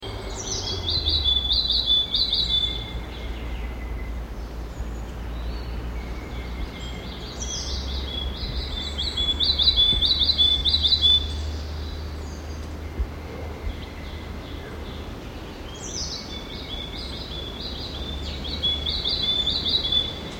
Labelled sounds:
Japanese Tit (Parus minor)
- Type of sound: song
- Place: Doi Inthanon, Thailand
- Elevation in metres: 2500
- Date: 1994-12-28 10:30